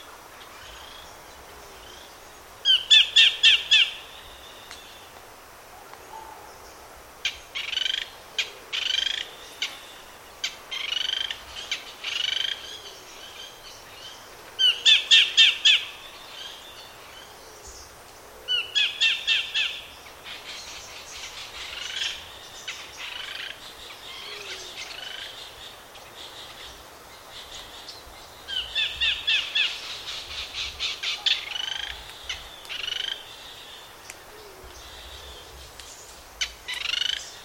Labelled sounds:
Collared Kingfisher (Todiramphus chloris)
- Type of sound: call